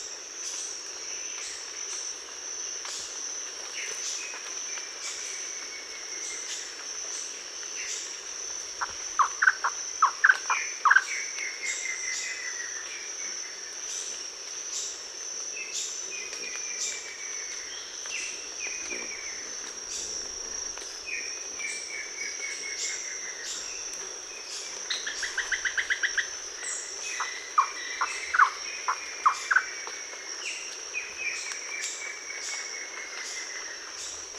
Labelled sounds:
Manu Antbird (Cercomacra manu)
- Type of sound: song